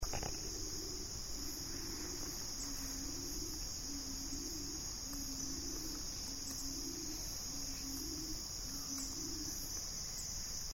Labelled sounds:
Cinnamon-bellied Imperial Pigeon (Ducula basilica)
- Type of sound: call
- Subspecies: basilica
- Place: Foli, Halmahera, Indonesia
- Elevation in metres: 150
- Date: 2011-08-22 06:00